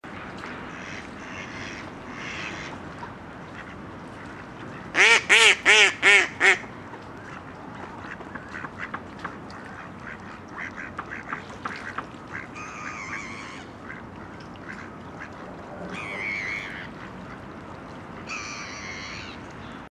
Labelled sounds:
Mallard (Anas platyrhynchos)
- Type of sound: call
- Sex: female
- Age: adult
- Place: Spandau, Futterstelle am See, Germany
- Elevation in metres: 30
- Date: 2021-11-12 10:46
- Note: Female calling, male standing aside